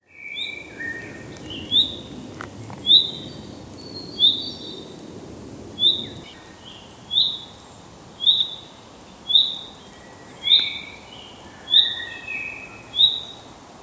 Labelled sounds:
Common Chaffinch (Fringilla coelebs)
- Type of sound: call
- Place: Forêt de Soignes (Belgium), Belgium
- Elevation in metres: 120
- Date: 2013-05-22 18:00
- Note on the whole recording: Motorola + Audacity (Amplification + noise reduction)